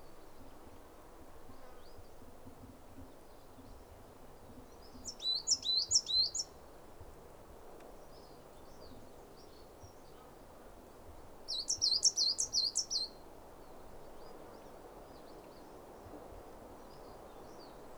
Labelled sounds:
Coal Tit (Periparus ater)
- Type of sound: song